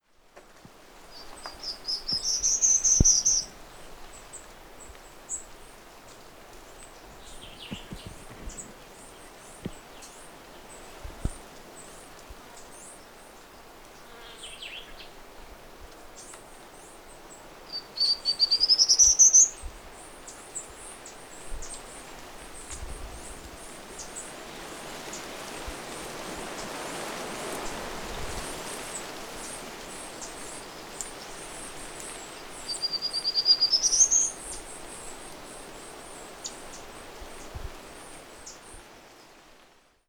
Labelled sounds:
Prairie Warbler (Setophaga discolor)
- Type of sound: song
- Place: North Eleuthera, Bahamas
- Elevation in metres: 0
- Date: 2010-04-07 12:00